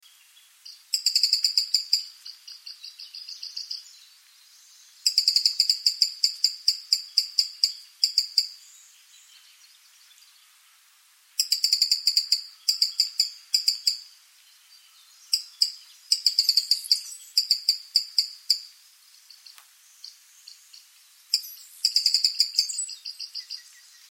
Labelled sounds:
Subdesert Brush Warbler (Nesillas lantzii)
- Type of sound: call
- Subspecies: lantzii
- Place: Ifaty (Mossa park), ca 26 km N of Toliara, Toliara Prov., Madagascar
- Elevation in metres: 20
- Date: 2010-11-06 9:03